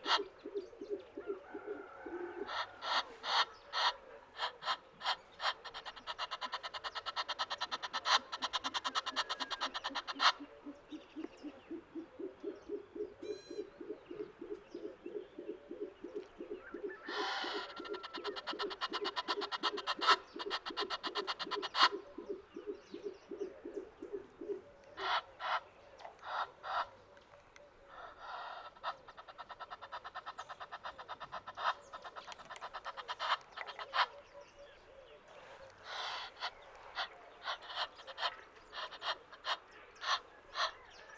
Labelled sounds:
Egyptian Goose (Alopochen aegyptiaca)
- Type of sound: call